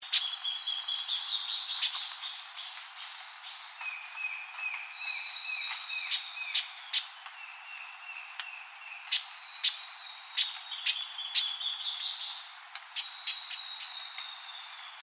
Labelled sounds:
Wedge-billed Woodcreeper (Glyphorynchus spirurus)
- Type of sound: call
- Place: Mont Grand Matoury - Matoury, French Guiana
- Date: 2010-06-06 06:30